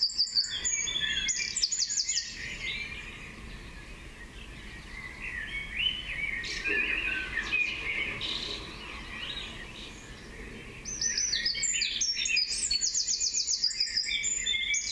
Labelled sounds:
Eurasian Wren (Troglodytes troglodytes)
- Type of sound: song